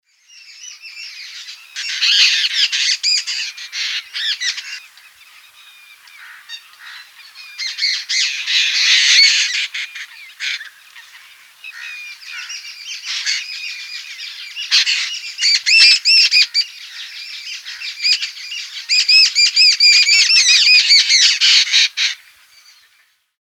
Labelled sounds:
Jungle Babbler (Argya striata)
- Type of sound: call
- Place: Keoladeo National Park, Rajasthan, India
- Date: 1997-01-21